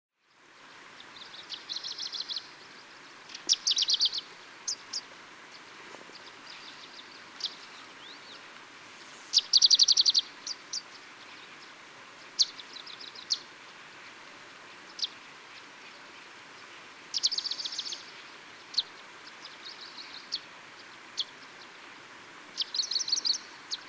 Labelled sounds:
Tickell's Leaf Warbler (Phylloscopus affinis)
- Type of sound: song
- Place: Kanda Shan pass, Nangqian, Qinghai, China
- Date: 2019-07-13 09:00